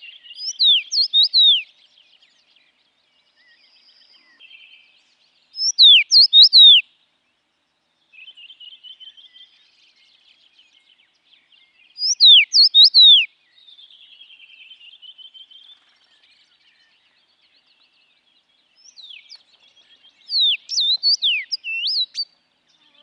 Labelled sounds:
Common Rosefinch (Carpodacus erythrinus)
- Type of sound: song